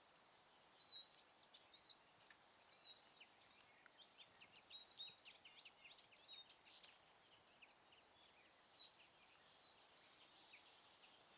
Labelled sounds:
Eurasian Siskin (Spinus spinus)